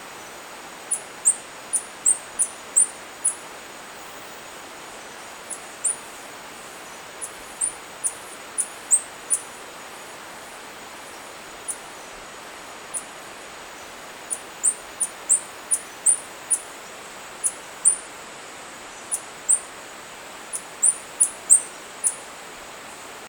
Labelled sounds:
Tooth-billed Hummingbird (Androdon aequatorialis)
- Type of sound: song